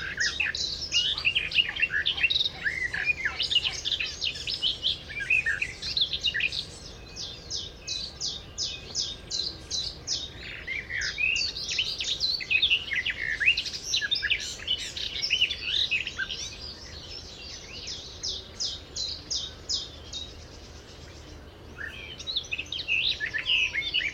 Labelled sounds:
Garden Warbler (Sylvia borin)
- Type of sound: song